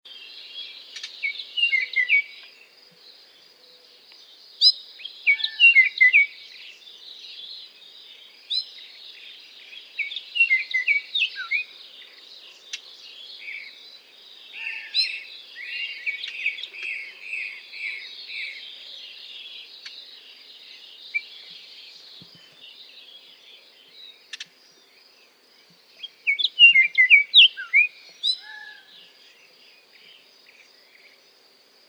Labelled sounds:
Scott's Oriole (Icterus parisorum)
- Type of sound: song
- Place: Portal, Arizona, United States
- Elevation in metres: 1400
- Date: 2013-07-01 05:10
- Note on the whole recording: song by one-year-old male